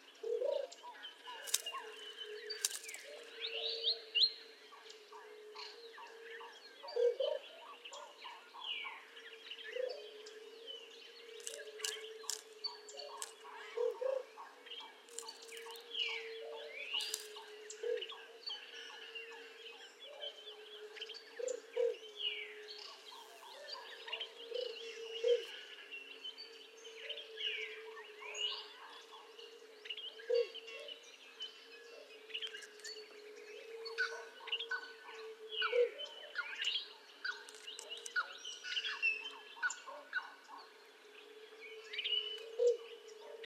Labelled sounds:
Russet-crowned Motmot (Momotus mexicanus)
- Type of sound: call